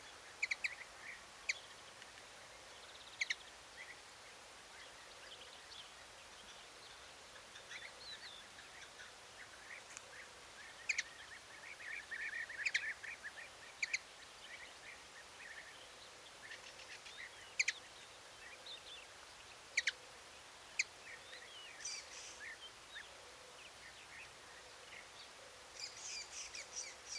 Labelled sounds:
Common Linnet (Linaria cannabina)